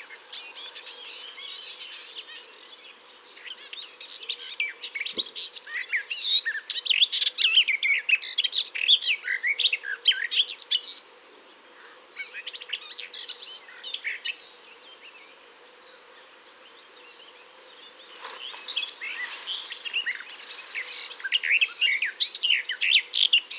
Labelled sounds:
Garden Warbler (Sylvia borin)
- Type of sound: song